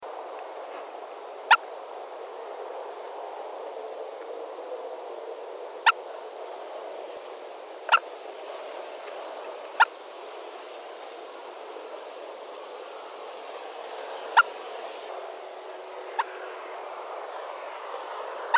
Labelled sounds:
White-tailed Ptarmigan (Lagopus leucura)
- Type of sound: song
- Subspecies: altipetens
- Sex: male
- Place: Loveland Pass, Summit County, Colorado, United States
- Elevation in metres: 3700
- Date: 2015-04-26 08:43
- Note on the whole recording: Same bird as XC363152, XC363153, XC363154, XC363155